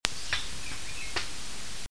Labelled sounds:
Grey-breasted Wood Wren (Henicorhina leucophrys)
- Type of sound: song
- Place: Colombia Lepipuerto, Serrania de los Yariguies, Colombia
- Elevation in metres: 2900